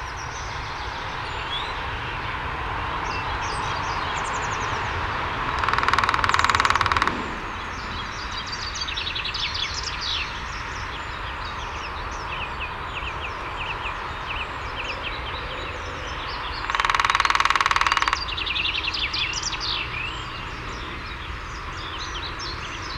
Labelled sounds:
Lesser Spotted Woodpecker (Dryobates minor)
- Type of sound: drumming